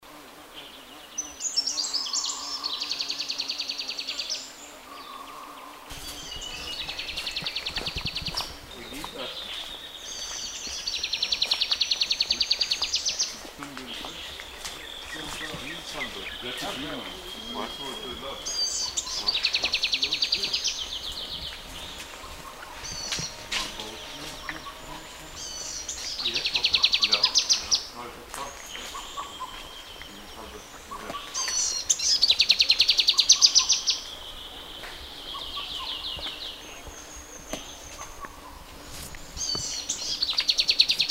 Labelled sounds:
Souimanga Sunbird (Cinnyris sovimanga)
- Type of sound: song
- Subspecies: sovimanga
- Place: Andasibe, Perinet, Toamasina, Madagascar
- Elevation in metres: 950
- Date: 2013-11-07 10:00